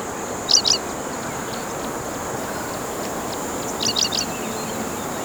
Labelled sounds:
African Pipit (Anthus cinnamomeus)
- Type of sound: song
- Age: adult
- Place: Hells Gate National Park (near Sulmac Village), Naivasha, Nakuru County, Kenya
- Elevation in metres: 1900
- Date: 2023-06-13 06:30